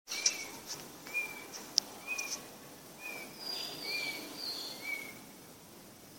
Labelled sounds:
Grey Hawk (Buteo plagiatus)
- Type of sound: call
- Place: Col. Santa Monica, San Pedro Sula, Cortés, Honduras
- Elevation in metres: 80
- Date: 2015-01-23 12:00